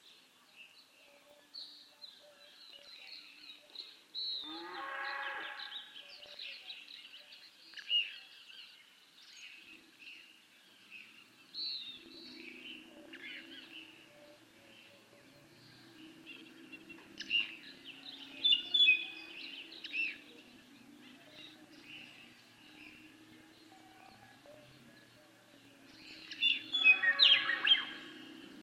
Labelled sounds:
Western Meadowlark (Sturnella neglecta)
- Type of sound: song